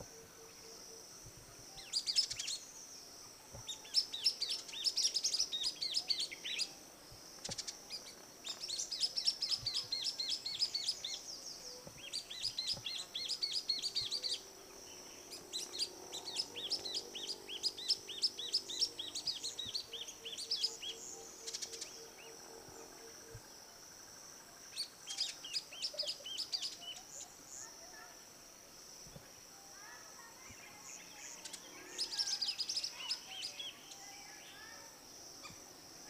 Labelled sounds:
Sierra Leone Prinia (Schistolais leontica)